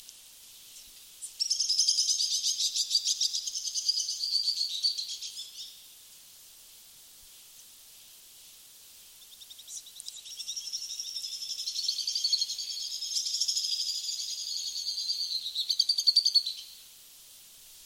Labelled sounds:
White-throated Swift (Aeronautes saxatalis)
- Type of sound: flight call
- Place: Mojave National Reserve, United States
- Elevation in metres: 1300
- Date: 2015-05-02 07:47
- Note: Recorded with Sennheiser ME64 /K6 microphone & Olympus LS-14 recorder. Modifications: A few clicks removed; Removed Frequency Band 0 to 3000; Amplified 15 dB Same individuals as XC253896, XC253897, XC253899